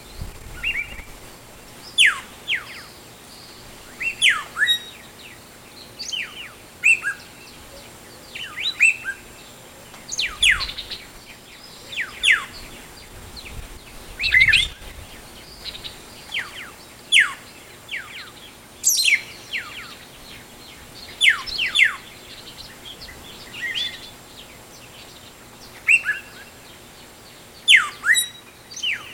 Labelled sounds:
Pearly-eyed Thrasher (Margarops fuscatus)
- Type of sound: song